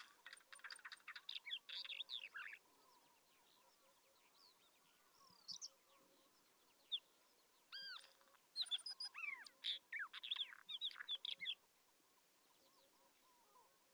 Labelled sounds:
Isabelline Wheatear (Oenanthe isabellina)
- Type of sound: song